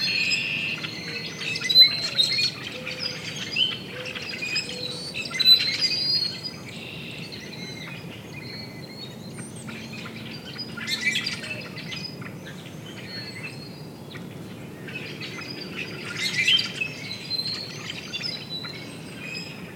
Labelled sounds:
Rusty Blackbird (Euphagus carolinus)